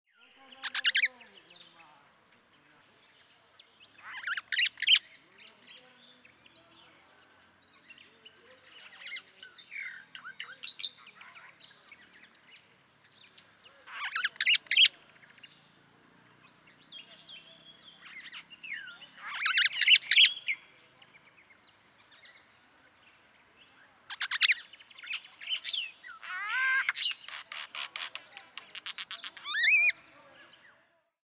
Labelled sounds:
Rüppell's Starling (Lamprotornis purpuroptera)
- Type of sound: song
- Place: Lake Awassa, Ethiopia
- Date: 2015-12-17 11:00